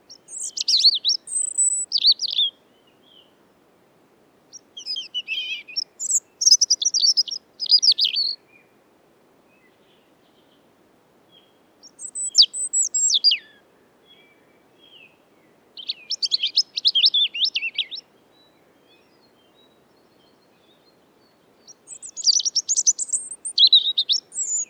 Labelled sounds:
European Robin (Erithacus rubecula)
- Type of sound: song